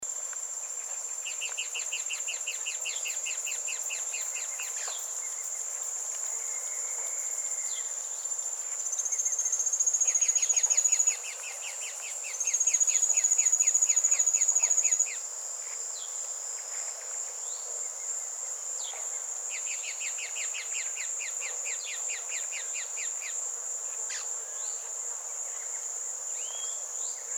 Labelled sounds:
Fuscous Flycatcher (Cnemotriccus fuscatus)
- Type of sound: song
- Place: Poço Preto trail, Iguaçu NP, Parana state, Brazil
- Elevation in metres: 200
- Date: 2011-02-17 14:05
- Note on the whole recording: Response to playback from unseen bird sitting about 2m up over water in flooded, low-stature woodland